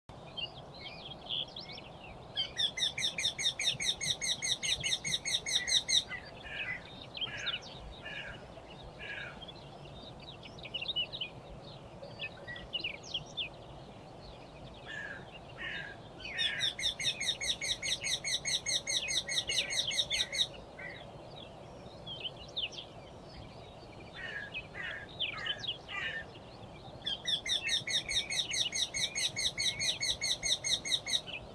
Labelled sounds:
Eurasian Wryneck (Jynx torquilla)
- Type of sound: song
- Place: Dahme-Spreewald (near Heidesee), Brandenburg, Germany
- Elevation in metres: 40
- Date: 2015-05-11 05:50